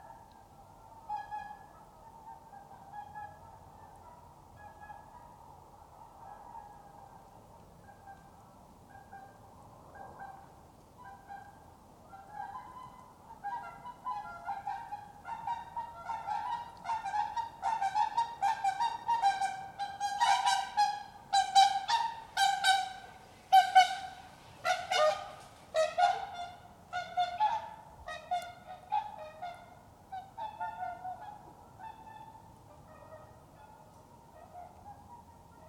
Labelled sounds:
Whooper Swan (Cygnus cygnus)
- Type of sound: flight call